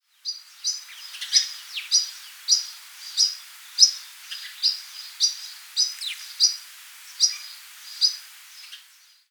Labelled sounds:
European Pied Flycatcher (Ficedula hypoleuca)
- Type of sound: call
- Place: Levanger, Levanger, Nord-Trøndelag, Norway
- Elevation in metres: 20
- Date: 2014-05-18 12:30